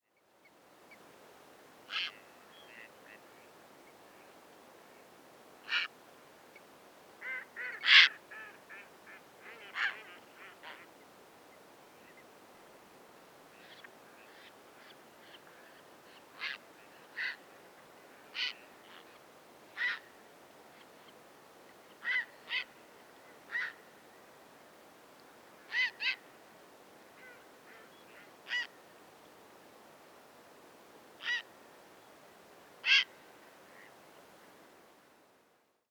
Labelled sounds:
Grey Heron (Ardea cinerea)
- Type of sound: alarm call, flight call
- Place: Sääre, Saaremaa Parish, Saare maakond, Estonia
- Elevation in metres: 0
- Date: 2023-10-24 08:00